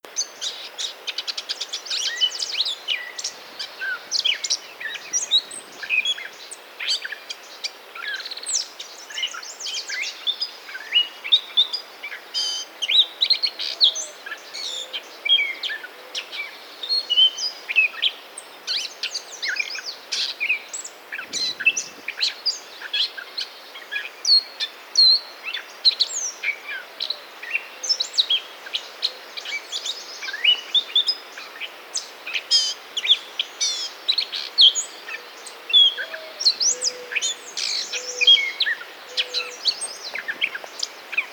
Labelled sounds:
Grey Catbird (Dumetella carolinensis)
- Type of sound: song
- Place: Porcupine Creek, 6 km E of St. Marie, Valley County, Montana, United States
- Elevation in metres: 750
- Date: 2015-06-20
- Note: Field Number: MT2015 JRS 07; mature riparian forest